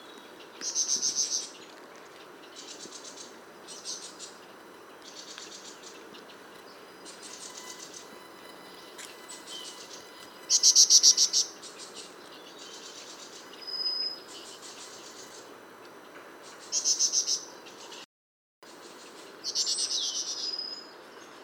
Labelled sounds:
Grey-cheeked Fulvetta (Alcippe morrisonia)
- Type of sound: call
- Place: Nanheng, Taiwan
- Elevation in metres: 1500
- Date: 2020-04-15 07:30